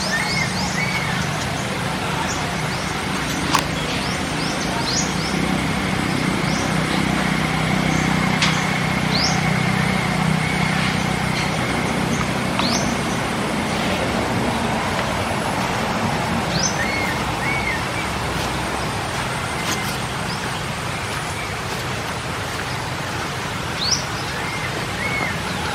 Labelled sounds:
Crested Serpent Eagle (Spilornis cheela)
- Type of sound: flight call
- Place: Ankor Botanical Garden, Cambodia
- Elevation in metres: 20
- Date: 2023-12-20 09:30
- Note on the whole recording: Recorded with my Canon R7X and video converted to MP3. High Pass Filter applied with Audacity Soaring high above the Botanical Garden. We can also hear the Olive-backed Sunbirds in the back